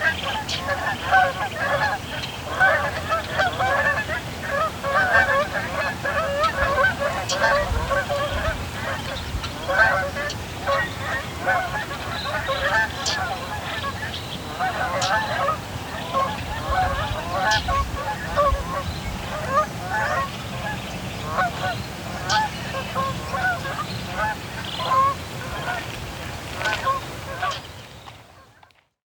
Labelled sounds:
Canada Goose (Branta canadensis)
- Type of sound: flight call